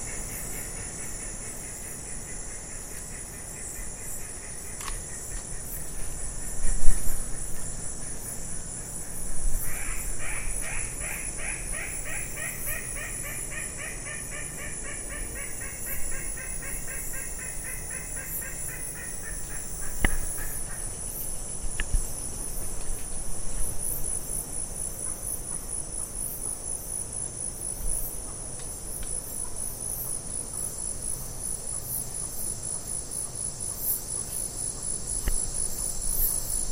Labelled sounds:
Red-necked Crake (Rallina tricolor)
- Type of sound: call
- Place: Near Desa Mira, East Morotai, Morotai Island, North Maluku, Indonesia
- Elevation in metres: 20
- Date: 2014-07-04 17:09